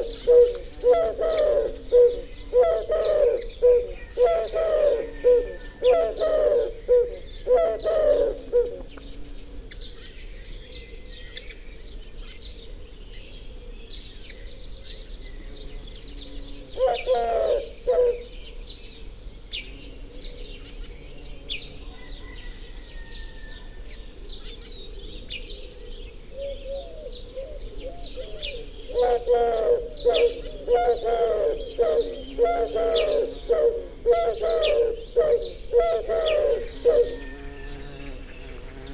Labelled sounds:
Eurasian Tree Sparrow (Passer montanus)
- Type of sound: song